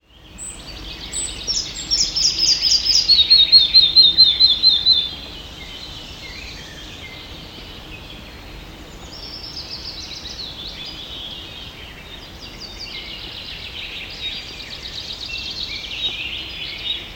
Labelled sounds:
Red-breasted Flycatcher (Ficedula parva)
- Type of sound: song
- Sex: male
- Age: adult
- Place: Mingen, Sundsvall, Västernorrland County, Sweden
- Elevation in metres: 20
- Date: 2022-05-27 10:30